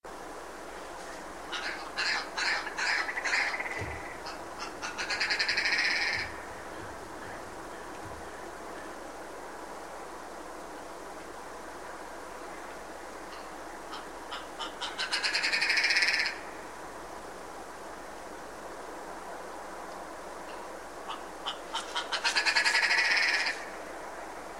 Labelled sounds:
Willow Ptarmigan (Lagopus lagopus)
- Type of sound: song
- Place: Straumsbukta SNI, Norway
- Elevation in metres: 25
- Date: 2012-03-19 04:20
- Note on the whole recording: Several males displaying, wingflapping